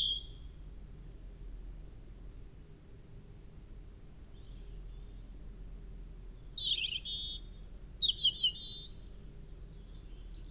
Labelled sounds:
European Robin (Erithacus rubecula)
- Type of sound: song